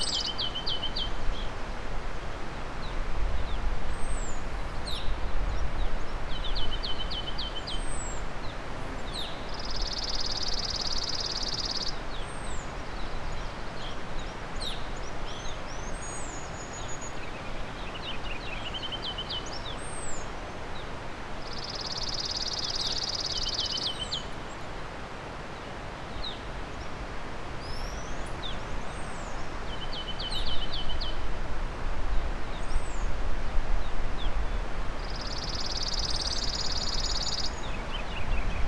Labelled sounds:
Ruby-crowned Kinglet (Corthylio calendula)
- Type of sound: song